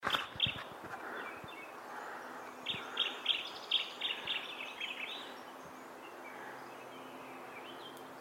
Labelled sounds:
Bar-throated Apalis (Apalis thoracica)
- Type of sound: call
- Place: magoebaskloof Hotel, Tzaneen, Limpopo, South Africa
- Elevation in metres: 1400
- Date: 2017-10-19 14:30